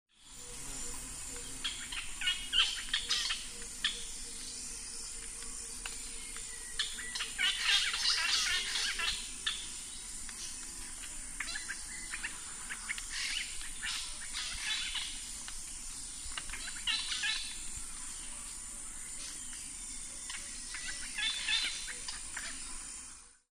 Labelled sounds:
Fanti Drongo (Dicrurus atactus)
- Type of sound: song
- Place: Nyamibe Forest (Bonkro), Ghana
- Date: 2022-03-21 09:00